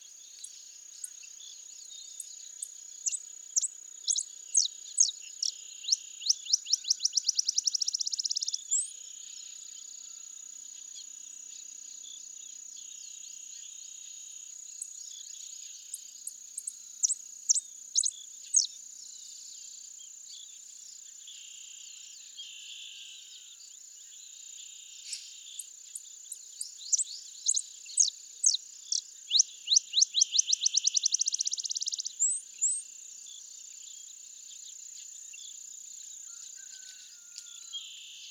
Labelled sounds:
Botteri's Sparrow (Peucaea botterii)
- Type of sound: song